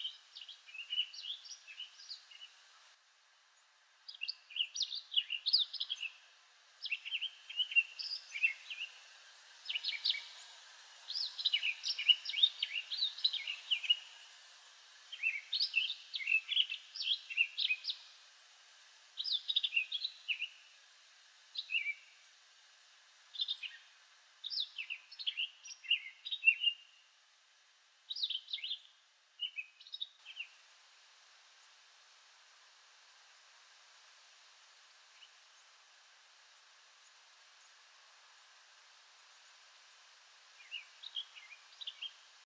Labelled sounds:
Townsend's Solitaire (Myadestes townsendi)